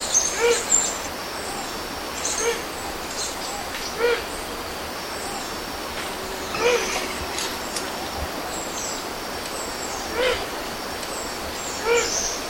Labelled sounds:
Bay Coucal (Centropus celebensis)
- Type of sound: call
- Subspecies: celebensis
- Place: Gunung Mahawu, Minahasa, North Sulawesi, Indonesia
- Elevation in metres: 1300
- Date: 2013-09-25 08:00